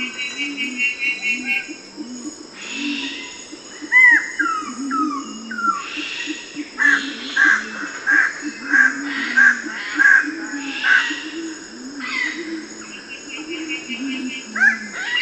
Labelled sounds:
Red Bird-of-paradise (Paradisaea rubra)
- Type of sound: display